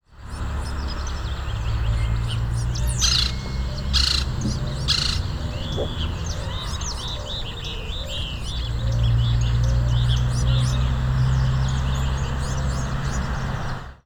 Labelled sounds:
Red-crowned Woodpecker (Melanerpes rubricapillus)
- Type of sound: song
- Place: Parque Nacional del Arroz (La Guaira)Estación Ferrocarril Caldas Viejo, Alvarado, Tolima, Colombia
- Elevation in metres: 400
- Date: 2020-01-10 07:46